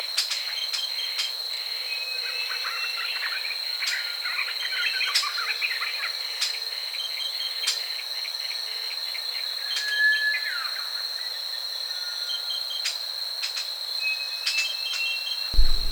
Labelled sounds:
Red-headed Bluebill (Spermophaga ruficapilla)
- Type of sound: call
- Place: Ngogo Research Camp, Kibale National Park, Kabarole, Western Region, Uganda
- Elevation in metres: 1400
- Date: 2013-03-05 07:00
- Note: Pair in response to pishing